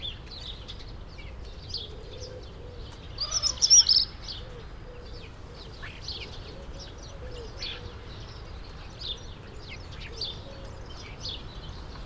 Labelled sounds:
Dunnock (Prunella modularis)
- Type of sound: song
- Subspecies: modularis
- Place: Ryedale District (near Helperthorpe), North Yorkshire, England, United Kingdom
- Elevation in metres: 80
- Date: 2019-03-09 07:48
- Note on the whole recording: Dunnock song ... not filtered ... pre-amplified mics in SASS ... background noise ... edited from longer recording